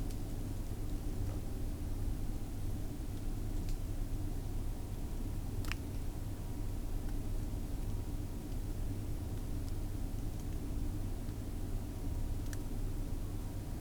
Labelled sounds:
Tawny Owl (Strix aluco)
- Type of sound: call